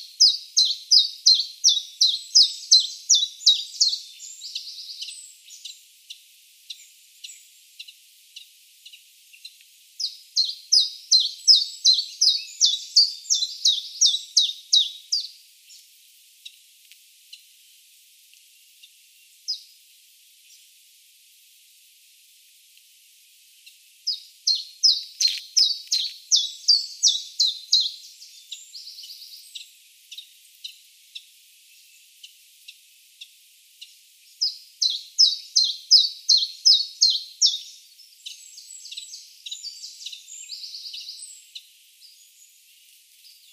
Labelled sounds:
Common Chiffchaff (Phylloscopus collybita)
- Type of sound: song